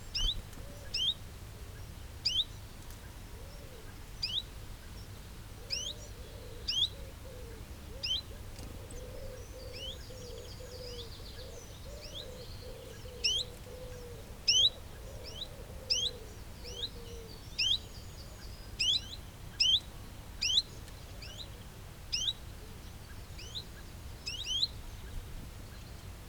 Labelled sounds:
Common Chiffchaff (Phylloscopus collybita)
- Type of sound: call